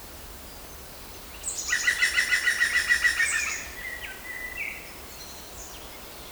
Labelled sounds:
European Green Woodpecker (Picus viridis)
- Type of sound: song
- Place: Galez, Hautes-Pyrénées, Occitanie, France
- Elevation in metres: 480
- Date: 2021-05-12 06:17